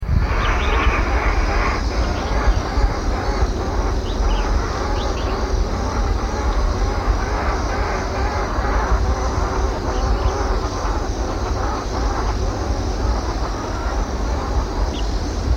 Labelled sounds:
Black-tailed Crake (Zapornia bicolor)
- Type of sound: song
- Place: Tambon Ban Luang, Amphoe Chom Thong, Chang Wat Chiang Mai, Thailand
- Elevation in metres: 2600
- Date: 1994-12-28 16:00